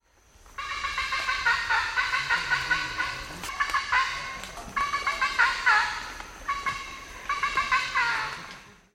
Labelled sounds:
Red-throated Caracara (Ibycter americanus)
- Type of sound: song
- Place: Rio Grande forest reserve, Bolívar, Venezuela
- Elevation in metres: 160
- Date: 2015-02-03 08:30